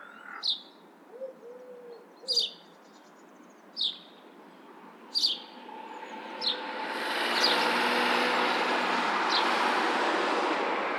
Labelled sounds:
House Sparrow (Passer domesticus)
- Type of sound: call